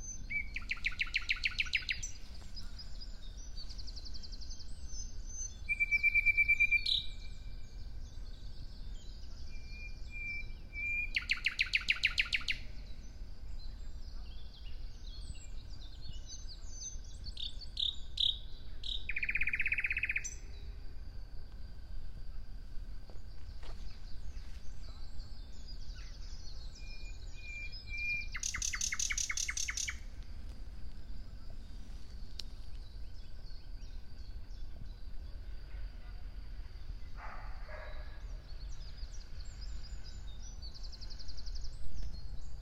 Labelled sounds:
Thrush Nightingale (Luscinia luscinia)
- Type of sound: song